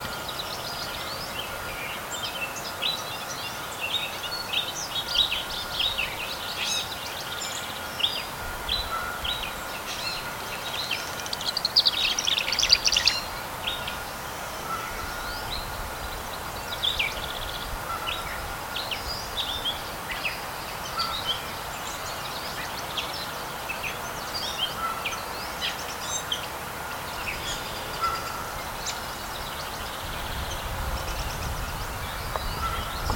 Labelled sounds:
Tree Swallow (Tachycineta bicolor)
- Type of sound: dawn song, song
- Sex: female, male
- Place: Ernest Oros Nature Preserve, Avenel, New Jersey, United States
- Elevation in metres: 0
- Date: 2020-05-06 07:30
- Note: Male and Female Swallows sitting on a fence. Male singing the Dawn Song. Wildflower Field